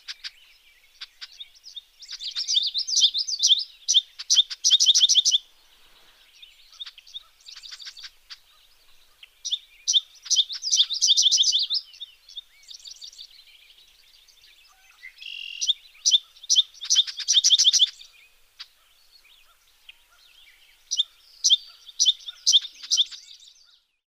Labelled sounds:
Dickcissel (Spiza americana)
- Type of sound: song